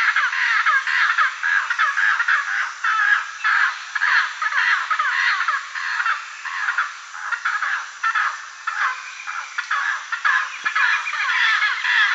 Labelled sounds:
Red-throated Caracara (Ibycter americanus)
- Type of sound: call